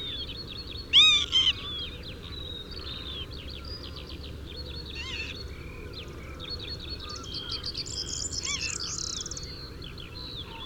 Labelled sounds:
Northern Lapwing (Vanellus vanellus)